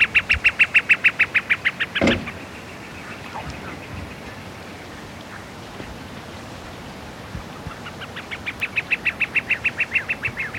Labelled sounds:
Jameson's Snipe (Gallinago jamesoni)